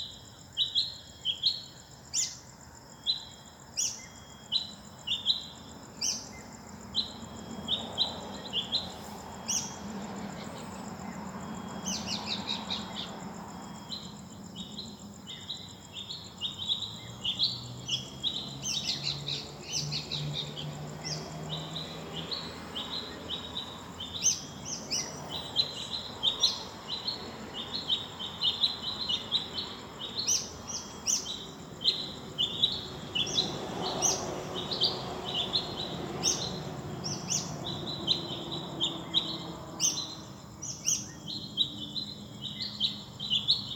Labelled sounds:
White-throated Honeyeater (Melithreptus albogularis)
- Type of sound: dawn song